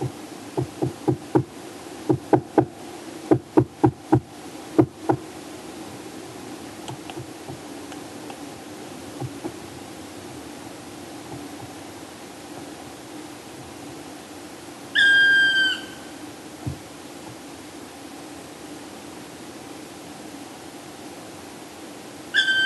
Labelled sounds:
Black Woodpecker (Dryocopus martius)
- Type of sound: drumming